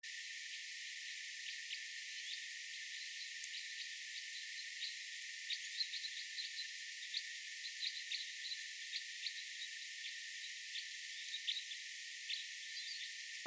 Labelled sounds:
Red Crossbill (Loxia curvirostra)
- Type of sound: flight call
- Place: Cheboksary, gorod Cheboksary, Республика Чувашская - Чувашия, Russian Federation
- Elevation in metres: 190
- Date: 2014-12-23 11:00